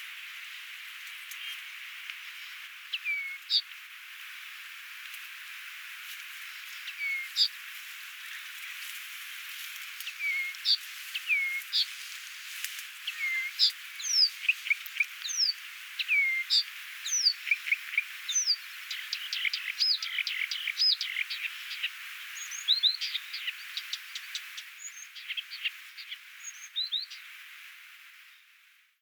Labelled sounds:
Blyth's Reed Warbler (Acrocephalus dumetorum)
- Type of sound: song